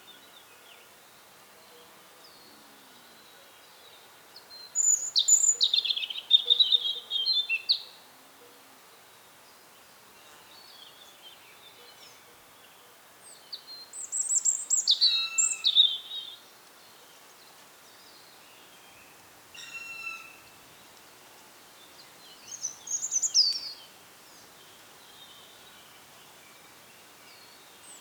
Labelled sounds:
European Robin (Erithacus rubecula)
- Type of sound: song